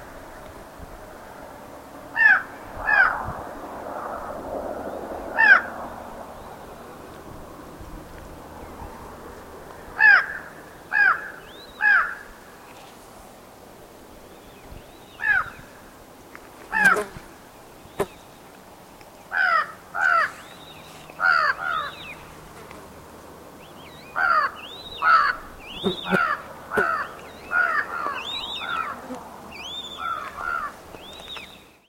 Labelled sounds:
Fan-tailed Raven (Corvus rhipidurus)
- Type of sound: call